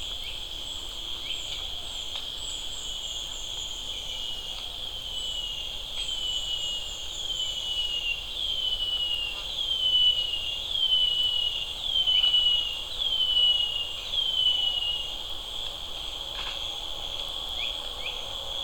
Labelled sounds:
Brown-headed Greenlet (Hylophilus brunneiceps)
- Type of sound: song